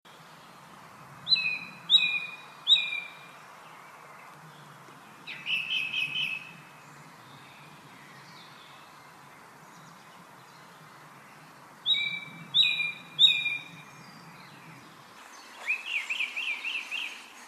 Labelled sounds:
Song Thrush (Turdus philomelos)
- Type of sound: song
- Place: Königstuhl Heidelberg, Germany
- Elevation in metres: 550
- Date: 2018-05-10 20:30